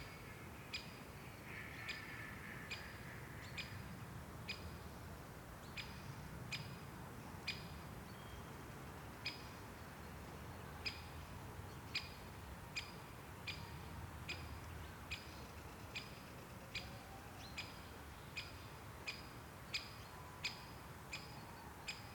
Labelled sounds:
Great Spotted Woodpecker (Dendrocopos major)
- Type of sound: call